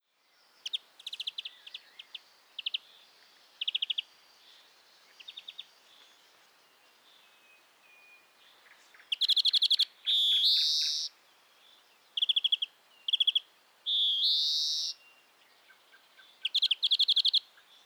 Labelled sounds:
European Greenfinch (Chloris chloris)
- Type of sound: song
- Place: Palupõhja, Elva Parish, Tartu maakond, Estonia
- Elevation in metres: 40
- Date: 2021-06-13 10:00